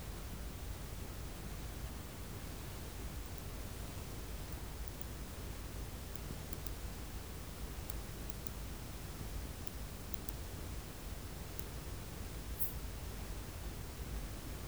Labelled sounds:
Greek Ornate Bush-cricket (Metaplastes oertzeni)
- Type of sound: calling song
- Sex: male
- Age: adult
- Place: Akhaia, Kalentzi at Erymanthos, Greece
- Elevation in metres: 900
- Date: 1986-07-15
- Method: studio recording
- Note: Filename: mpoe8602_125.wav; light: position-detection lamp; tape no.: R86-4